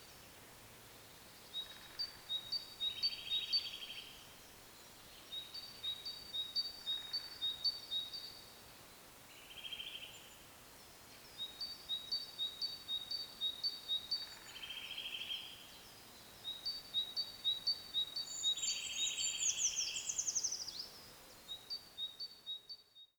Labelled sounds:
Eurasian Treecreeper (Certhia familiaris)